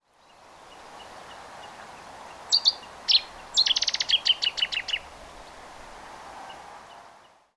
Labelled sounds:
Cetti's Warbler (Cettia cetti)
- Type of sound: song
- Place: Marjal dels Moros (Sagunt), Valencia, Comunidad Valenciana, Spain
- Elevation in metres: 0
- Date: 2021-02-15 11:37